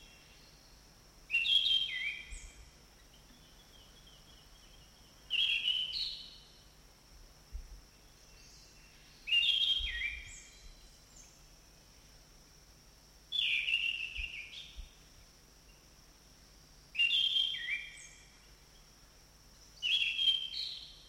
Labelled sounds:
Orange-sided Thrush (Geokichla peronii)
- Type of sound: song